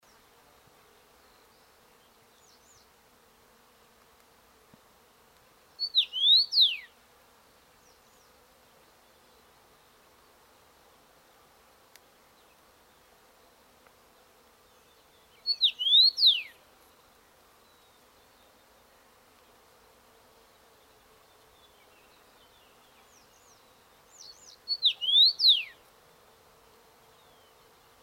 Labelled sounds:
Common Rosefinch (Carpodacus erythrinus)
- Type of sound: song
- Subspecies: erythrinus
- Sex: male
- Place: Otok, Cerknica, Cerknica, Slovenia
- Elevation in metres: 550
- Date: 2015-06-09 08:30
- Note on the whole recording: "Grey" plumage bird singing....2y